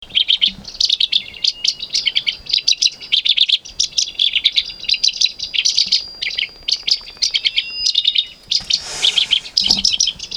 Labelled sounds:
Melodious Lark (Mirafra cheniana)
- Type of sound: call, imitation
- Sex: male
- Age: adult
- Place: Melkbos, Tierpoort area, Free State, South Africa
- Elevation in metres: 1400
- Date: 2022-01-13 10:00
- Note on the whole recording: calling from fence